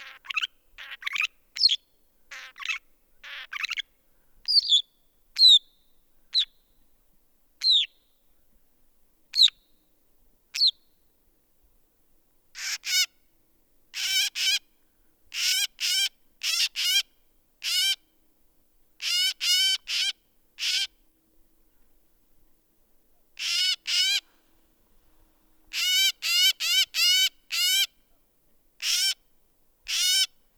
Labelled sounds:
Northern Shrike (Lanius borealis)